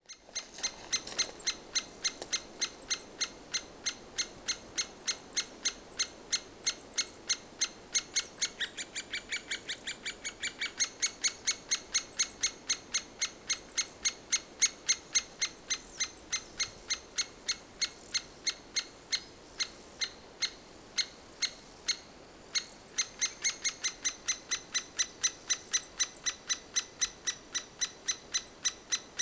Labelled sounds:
Great Spotted Woodpecker (Dendrocopos major)
- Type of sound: begging call
- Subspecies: hispanus
- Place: Navafria, Puerto de Navafria, Segovia, Castilla y León, Spain
- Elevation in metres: 1800
- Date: 2016-08-19 18:10
- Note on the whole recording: A young bird begging from a hole in a pine tree